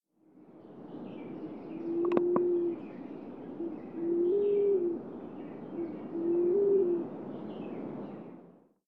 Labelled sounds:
Pink Pigeon (Nesoenas mayeri)
- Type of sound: territorial cooing
- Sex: male
- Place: Black River, Mauritius
- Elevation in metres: 360
- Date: 2013-06-10 08:00